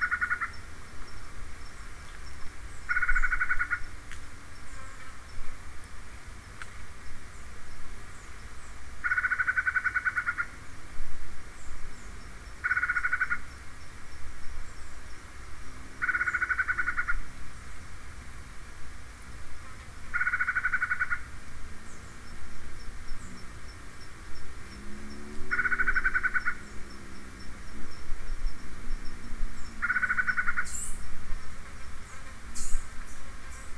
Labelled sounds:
Planalto Slaty Antshrike (Thamnophilus pelzelni)
- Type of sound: chamado de contato